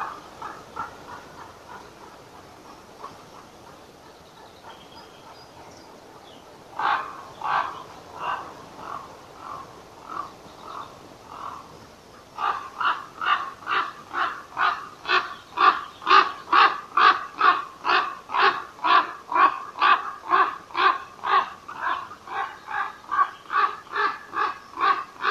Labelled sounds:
Northern Raven (Corvus corax)
- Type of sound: call